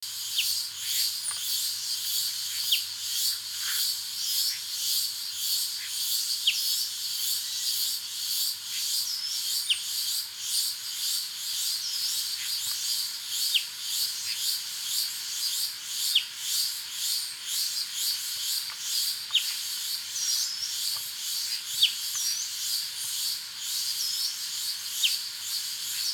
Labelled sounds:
Guianan Tyrannulet (Zimmerius acer)
- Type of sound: call
- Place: PE-035 (near Itapissuma), Itapissuma, Pernambuco, Brazil
- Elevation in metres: 10
- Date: 2020-10-15 06:30
- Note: FCF 02923